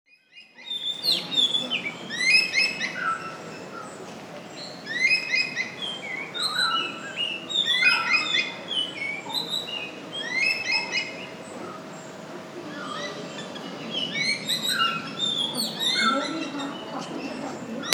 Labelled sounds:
Changeable Hawk-Eagle (Nisaetus cirrhatus)
- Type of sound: call
- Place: Ratnapura, Ratnapura, Sabaragamuwa Province, Sri Lanka
- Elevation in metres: 50
- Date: 2021-05-30 17:30